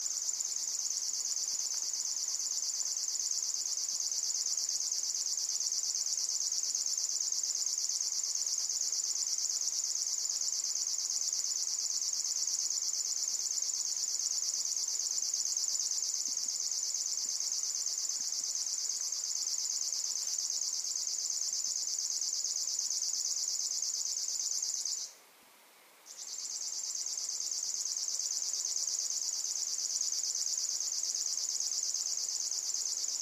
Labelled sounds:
River Warbler (Locustella fluviatilis)
- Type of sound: song
- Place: Segeberg (near Seedorf), Schleswig-Holstein, Germany
- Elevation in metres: 30
- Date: 2015-06-05 23:00
- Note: Habitat: Meadows in fen area